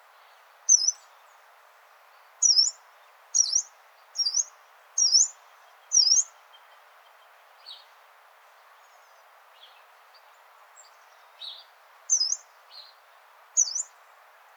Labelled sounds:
Yellow-browed Warbler (Phylloscopus inornatus)
- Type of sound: call
- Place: Pinneberg (near Helgoland), Schleswig-Holstein, Germany
- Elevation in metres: 10
- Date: 2018-10-06 08:30